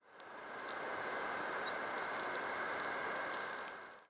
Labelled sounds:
Black Redstart (Phoenicurus ochruros)
- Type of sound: nocturnal flight call
- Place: Tarnos, Landes, Nouvelle-Aquitaine, France
- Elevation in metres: 40
- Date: 2022-04-09 04:45